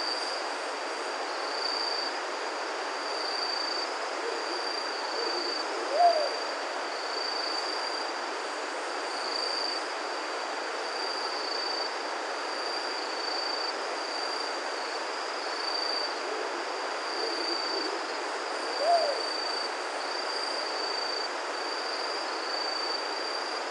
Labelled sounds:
African Wood Owl (Strix woodfordii)
- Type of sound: call